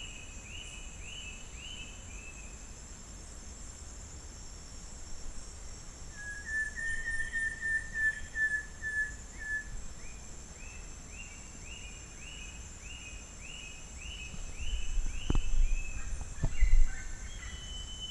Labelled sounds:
Great Jacamar (Jacamerops aureus)
- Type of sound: song